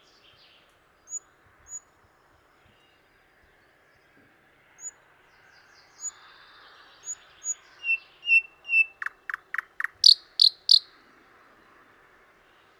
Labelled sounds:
Thrush Nightingale (Luscinia luscinia)
- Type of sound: song